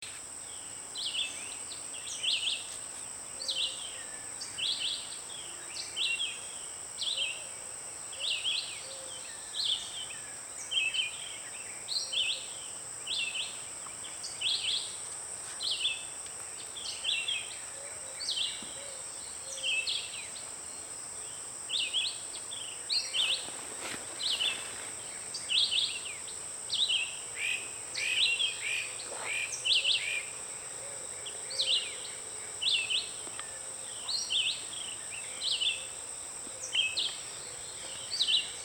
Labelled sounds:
Red-eyed Vireo (Vireo olivaceus)
- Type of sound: song
- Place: Taylor, Williamson County, Texas, United States
- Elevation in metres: 130
- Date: 2019-06-02 06:34
- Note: Original recording, no alterations. Bird singing in tree canopy obscured by leaves